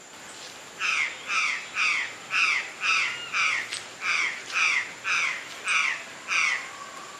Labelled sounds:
Curl-crested Jay (Cyanocorax cristatellus)
- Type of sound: song
- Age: adult
- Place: Monte Alegre, Comunidade Tinguizal Kalunga, Goiás, Brazil
- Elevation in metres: 460
- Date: 2023-04-12 9:10
- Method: in the hand